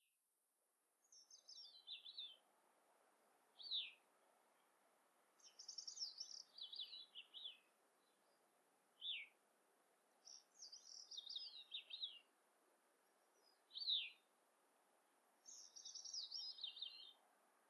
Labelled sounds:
Grey-cheeked Thrush (Catharus minimus)
- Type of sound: call, song
- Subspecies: aliciae
- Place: Yukon, Unorganized, Yukon, Yukon Territory, Canada
- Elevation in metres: 1100
- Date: 2018-07-10 01:45